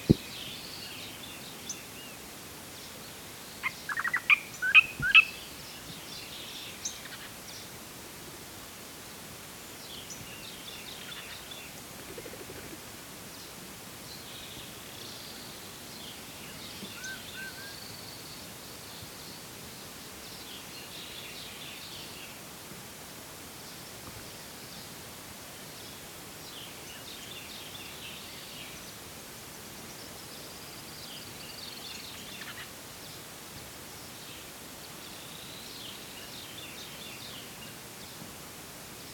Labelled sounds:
Patagonian Mockingbird (Mimus patagonicus)
- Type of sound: song